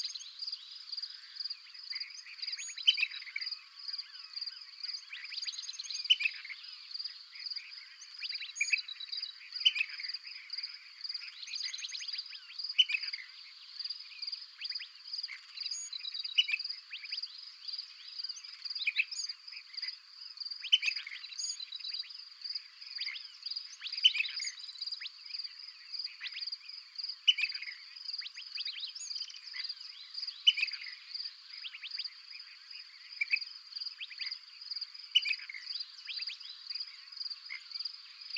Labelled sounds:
Ash-throated Flycatcher (Myiarchus cinerascens)
- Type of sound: dawn song